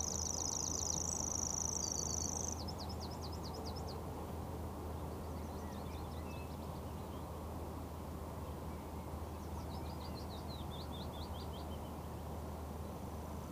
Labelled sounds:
Common Grasshopper Warbler (Locustella naevia)
- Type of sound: song